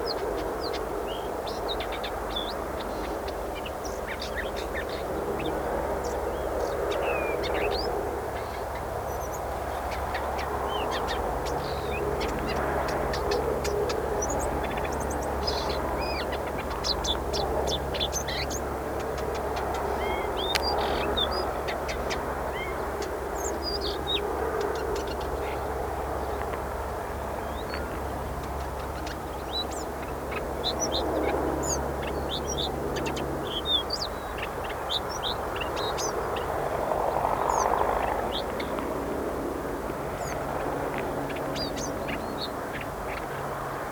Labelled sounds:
Blyth's Reed Warbler (Acrocephalus dumetorum)
- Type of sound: alarm call